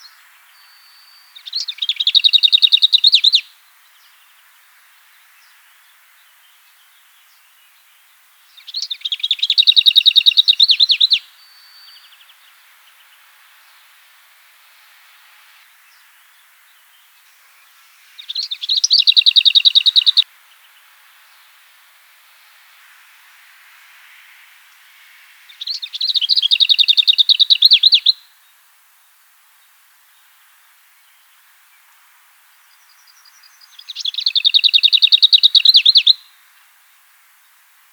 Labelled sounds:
Lesser Whitethroat (Curruca curruca)
- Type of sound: song